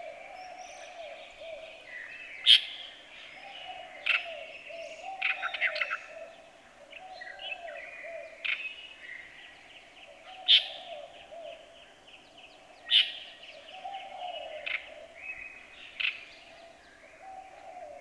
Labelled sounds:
Light-vented Bulbul (Pycnonotus sinensis)